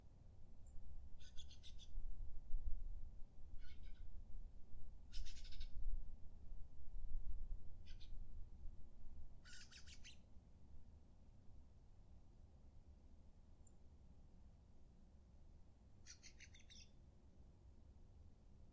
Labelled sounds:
Ring Ouzel (Turdus torquatus)
- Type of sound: nocturnal flight call, song
- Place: Baix Llobregat (near Esplugues de Llobregat), Barcelona, Catalunya, Spain
- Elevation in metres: 130
- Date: 2021-10-14 04:00